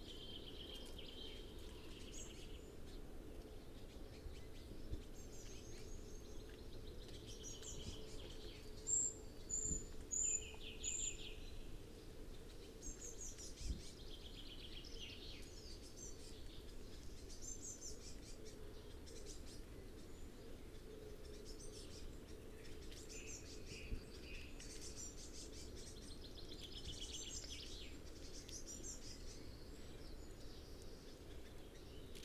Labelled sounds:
Eurasian Treecreeper (Certhia familiaris)
- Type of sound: call